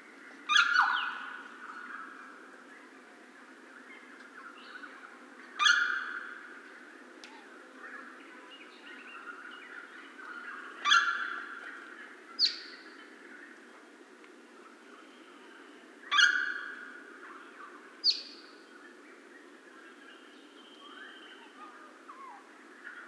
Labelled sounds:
Noisy Friarbird (Philemon corniculatus)
- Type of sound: call